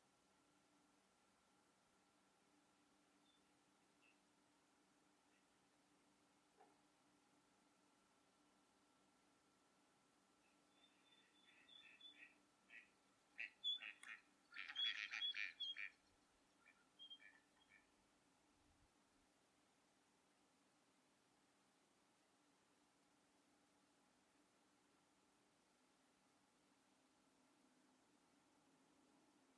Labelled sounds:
Gadwall (Mareca strepera)
- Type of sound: nocturnal flight call
- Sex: female, male
- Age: adult
- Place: Great Britain (near Nafferton), East Riding of Yorkshire, England, United Kingdom
- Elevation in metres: 10
- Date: 2020-04-11 02:49
- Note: Pair of Gadwall in flight over my garden